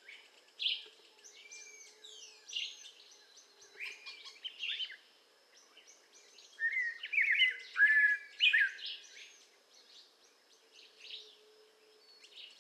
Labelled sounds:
Rufous-backed Thrush (Turdus rufopalliatus)
- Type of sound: song